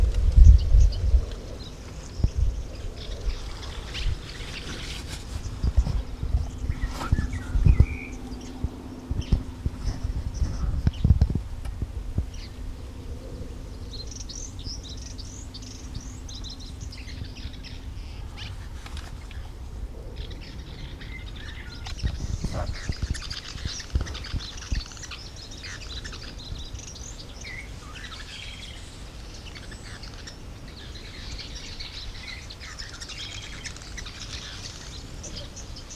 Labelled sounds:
South African Cliff Swallow (Petrochelidon spilodera)
- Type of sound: call, imitation
- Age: adult
- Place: Bekerfontein, Bloemfontein, Free State, South Africa
- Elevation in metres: 1400
- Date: 2023-11-11 10:00